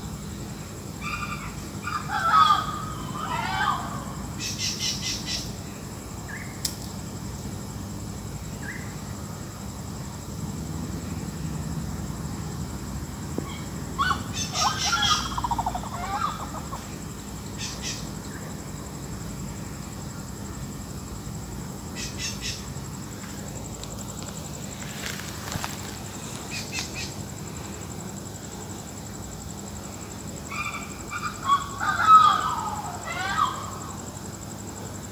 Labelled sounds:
Orange-footed Scrubfowl (Megapodius reinwardt)
- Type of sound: call